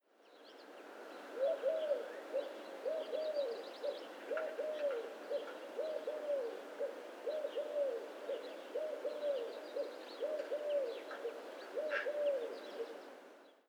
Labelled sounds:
Eurasian Collared Dove (Streptopelia decaocto)
- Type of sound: song
- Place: Tychy Hetmańska (near Tychy), Tychy, śląskie, Poland
- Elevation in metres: 260
- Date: 2020-03-29 05:22